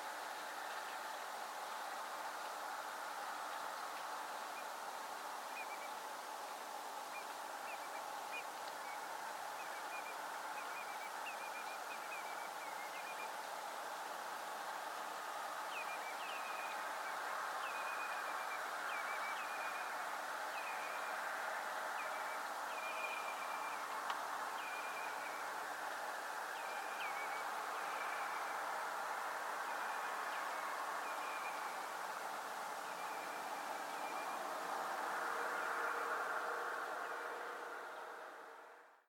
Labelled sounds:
Common Redshank (Tringa totanus)
- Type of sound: nocturnal flight call